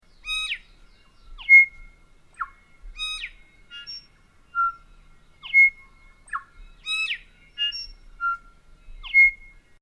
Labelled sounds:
Tui (Prosthemadera novaeseelandiae)
- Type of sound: song
- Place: Mapara Forest Reserve, New Zealand
- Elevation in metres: 430
- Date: 2009-01-20 5:50